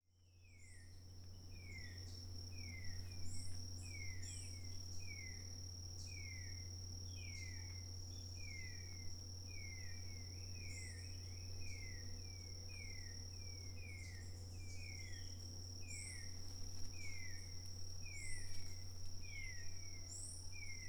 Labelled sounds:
Slaty-capped Shrike-Vireo (Vireolanius leucotis)
- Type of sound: song
- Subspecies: leucotis
- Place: Cóndor Mirador road, El Pangui, Zamora Chinchipe, Ecuador
- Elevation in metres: 1500
- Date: 2019-09-05 09:30